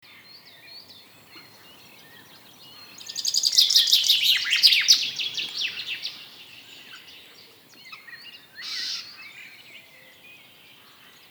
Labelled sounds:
Common Chaffinch (Fringilla coelebs)
- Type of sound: song
- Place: Yaylaalan, Manavgat, Antalya Province, Turkey
- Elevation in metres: 120
- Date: 2000-05-14 09:00